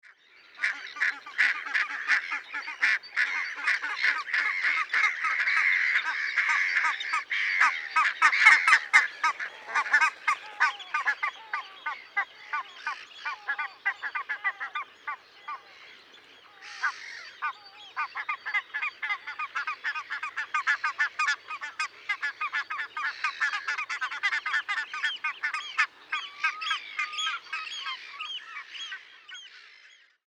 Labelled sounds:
Barnacle Goose (Branta leucopsis)
- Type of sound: alarm call
- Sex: female, male
- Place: Stora Karlsö, Gotland, Sweden
- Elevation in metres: 30
- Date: 2019-06-05 04:25